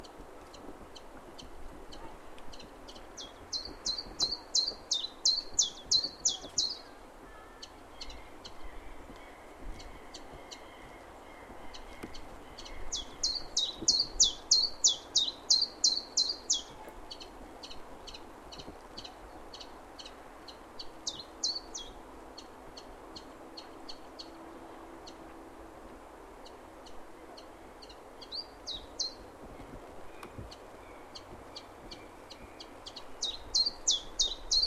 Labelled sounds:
Common Chiffchaff (Phylloscopus collybita)
- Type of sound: song
- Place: Kanebogen, Norway
- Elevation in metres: 10
- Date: 2010-05-01 12:00
- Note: H4 internal mics